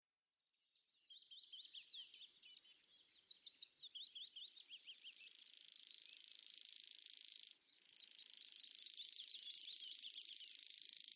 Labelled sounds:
Common Grasshopper Warbler (Locustella naevia)
- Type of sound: song
- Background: (Achtergrond: Fitis)
- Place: Zwinbosjes, Knokke-Heist, West-Vlaanderen, Belgium
- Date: 2007-04-21 07:30